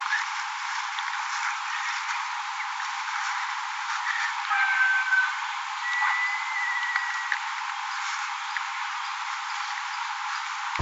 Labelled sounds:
Little Tinamou (Crypturellus soui)
- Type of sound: call
- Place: Puerto Ayacucho, Raudal Atures, Rio Orinoco, Amazonas, Venezuela
- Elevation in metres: 40
- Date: 2011-03-24 06:00